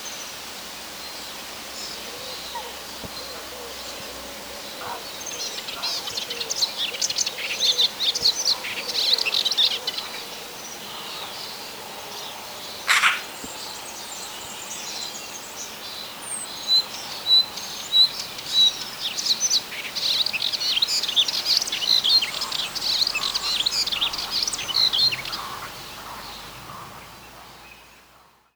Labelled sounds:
Melodious Warbler (Hippolais polyglotta)